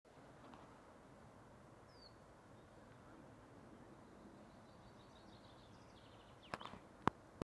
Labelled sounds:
Iberian Chiffchaff (Phylloscopus ibericus)
- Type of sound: call
- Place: Bindslev, Hjørring Municipality, North Denmark Region, Denmark
- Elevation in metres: 5
- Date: 2018-05-13 16:00